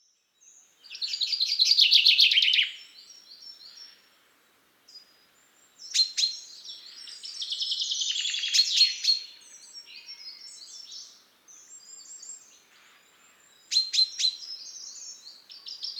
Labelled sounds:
Common Chaffinch (Fringilla coelebs)
- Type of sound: song
- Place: Serranía de Ronda (near Parauta), Málaga, Andalucía, Spain
- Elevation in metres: 1200
- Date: 2016-03-24 08:30